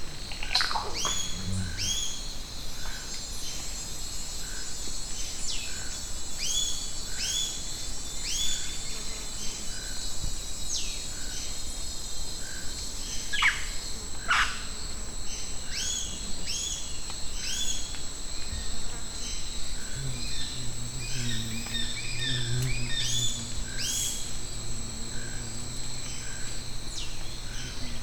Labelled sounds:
Zimmer's Flatbill (Tolmomyias assimilis)
- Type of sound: song